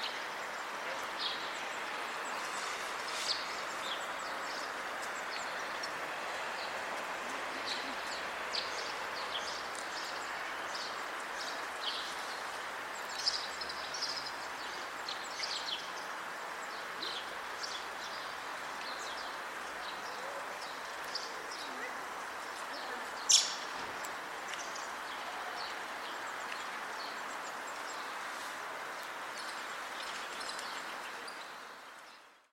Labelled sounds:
Common Blackbird (Turdus merula)
- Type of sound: alarm call